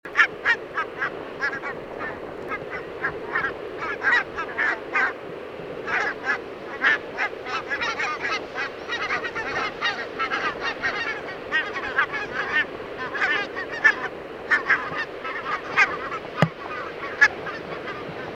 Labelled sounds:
Barnacle Goose (Branta leucopsis)
- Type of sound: flight call
- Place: Caolas Diùranais, Cataibh, Na Gàidhealtachd, Scotland, United Kingdom
- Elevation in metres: 0
- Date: 2021-12-21 14:00
- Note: Flock of 75 flighting in to land on a field to feed